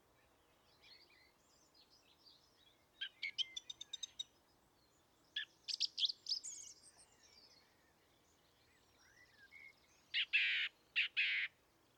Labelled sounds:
Song Thrush (Turdus philomelos)
- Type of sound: song